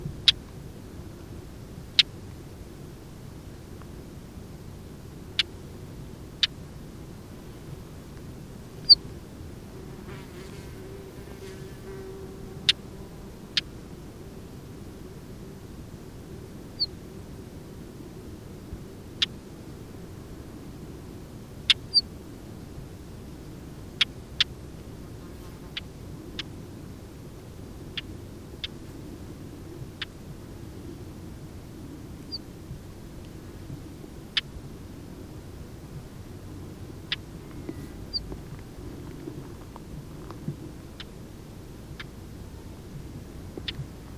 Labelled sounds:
Northern Wheatear (Oenanthe oenanthe)
- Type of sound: call
- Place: Kvitbergfjellet, Tromsø, Norway
- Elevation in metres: 400
- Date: 2012-07-10 12:00